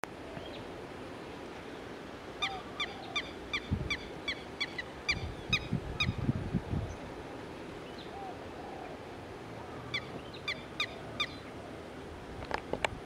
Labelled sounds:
Red-wattled Lapwing (Vanellus indicus)
- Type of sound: alarm call
- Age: adult
- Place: Sekinchan, Selangor, Malaysia
- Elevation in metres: 10
- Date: 2020-06-15 09:30